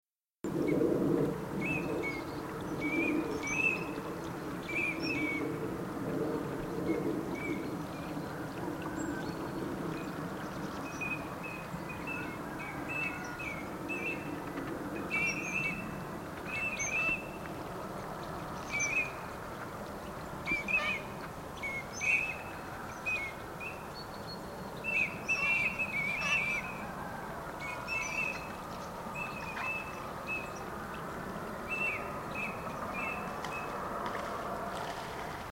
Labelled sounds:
Eurasian Teal (Anas crecca)
- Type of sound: call, display call
- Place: River Neckar, Rottenburg-Kiebingen, Baden-Württemberg, Germany
- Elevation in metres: 340
- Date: 2011-01-09 8:00